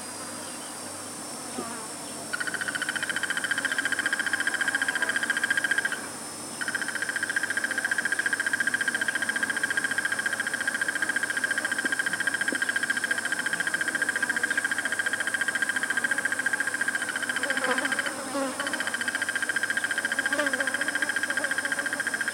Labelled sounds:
Crested Barbet (Trachyphonus vaillantii)
- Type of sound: song